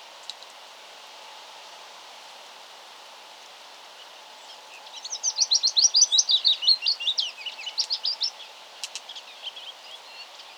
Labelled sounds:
Willow Warbler (Phylloscopus trochilus)
- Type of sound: song